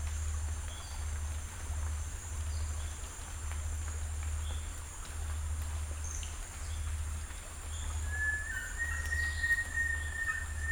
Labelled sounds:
Streak-chested Antpitta (Hylopezus perspicillatus)
- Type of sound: song